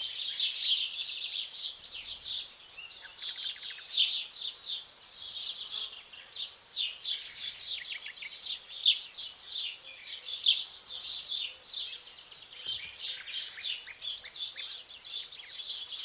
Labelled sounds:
House Sparrow (Passer domesticus)